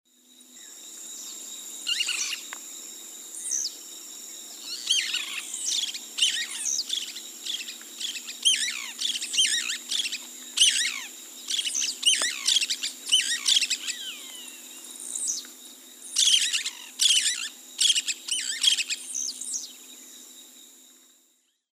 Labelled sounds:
Boat-billed Flycatcher (Megarynchus pitangua)
- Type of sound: call
- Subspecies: pitangua
- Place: Madre de Dios: ca.13 km SW of Puerto Maldonado, Peru
- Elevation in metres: 215
- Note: Moore et al. 2013: Bird Sounds of Ecuador DVD First 2 calls, then excited calls of a pair. Elevation approximate